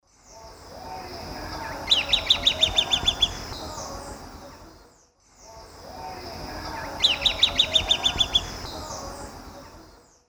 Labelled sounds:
Red-billed Tyrannulet (Zimmerius cinereicapilla)
- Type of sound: call, song
- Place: Napo: 2 km NE of Archidona, Ecuador
- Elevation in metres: 600
- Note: Moore et al. 2013: Bird Sounds of Ecuador DVD looped once